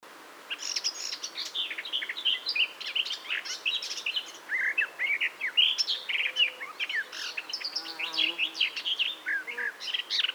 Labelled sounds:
Garden Warbler (Sylvia borin)
- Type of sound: song
- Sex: male
- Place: Warszawa (near Warsaw), Warszawa, Masovian Voivodeship, Poland
- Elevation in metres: 80
- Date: 2013-05-08 14:15
- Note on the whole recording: In most initial phases of afforestation on fertile riverside forest on open muddy partially sandy fertile alluvial soils matched with species “habitat pattern”=>: sparse long leafed shrubs of willows (here Salix purpurea L. – purple willow and young Salix alba L. – White Willow, Salix viminalis L. – common osier), overgrown by sparse young poplar tress (here Grey poplar (Populus × canescens) and young pure White Poplar (Populus alba)). This “habitat pattern” is proper also in any human origin similar afforestation, young woodlots or quite rarely gardens on fertile soils with signs of any similarity to flooding areas with open soils and matched shrubs and tree species- which I so to this date Described “habitat pattern” is in contrast to similary singing Blackcap (Sylvia atricapilla) described here: XC103860 and Barred Warbler (Sylvia nisoria) described here: XC102157